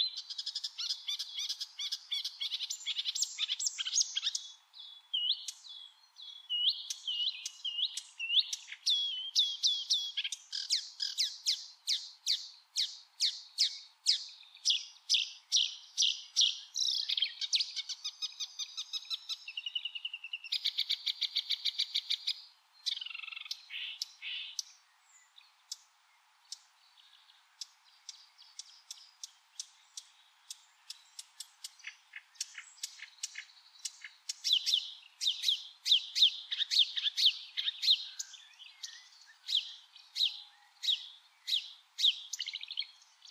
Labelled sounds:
Marsh Warbler (Acrocephalus palustris)
- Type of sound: song